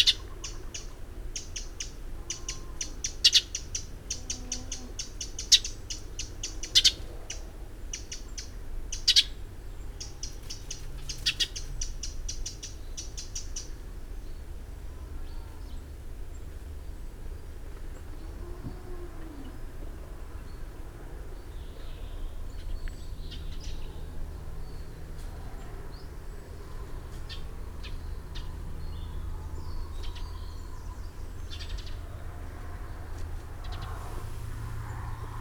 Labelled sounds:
Eurasian Tree Sparrow (Passer montanus)
- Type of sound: call